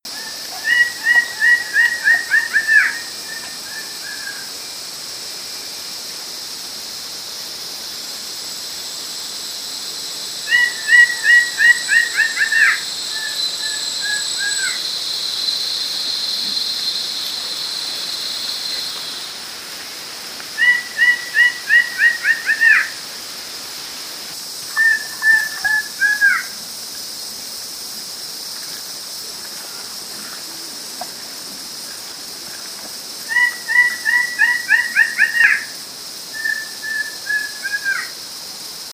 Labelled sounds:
Mouse-colored Antshrike (Thamnophilus murinus)
- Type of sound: song
- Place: Iranduba, Amazonas, Brazil
- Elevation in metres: 40
- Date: 2019-08-04 13:00